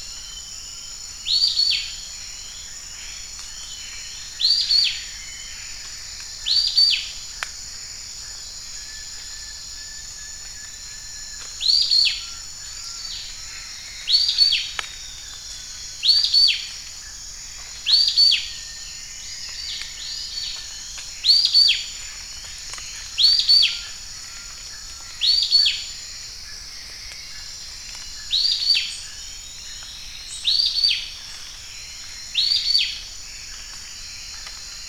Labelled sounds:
Dot-backed Antbird (Hylophylax punctulatus)